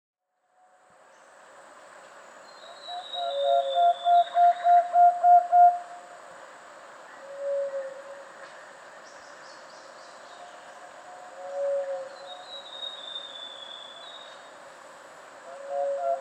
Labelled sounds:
Thrush-like Antpitta (Myrmothera campanisona)
- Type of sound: song
- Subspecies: campanisona
- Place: Mozeskreek area, W Suriname, Suriname
- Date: 2014-03-13 16:00